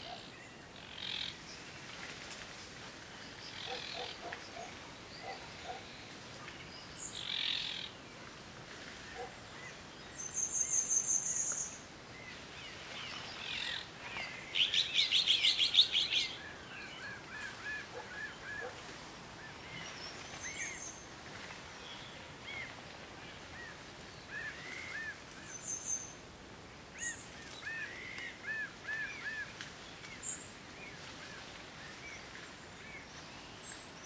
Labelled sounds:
Iberian Magpie (Cyanopica cooki)